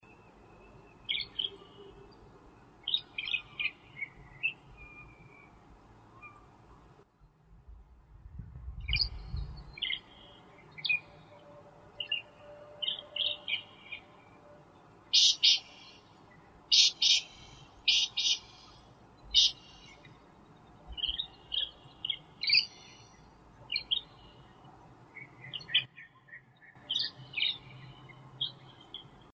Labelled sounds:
Northern Shrike (Lanius borealis)
- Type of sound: call, song
- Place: Central Saanich (near Saanichton), Capital, British Columbia, Canada
- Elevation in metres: 60
- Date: 2014-02-28 07:30
- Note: This is the noise-reduced version. Weather was calm, ~10C, sunny. Note that this species is known as Northern Shrike in this area